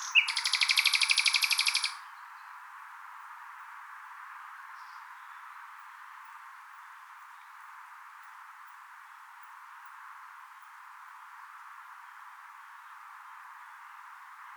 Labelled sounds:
Common Nightingale (Luscinia megarhynchos)
- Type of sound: song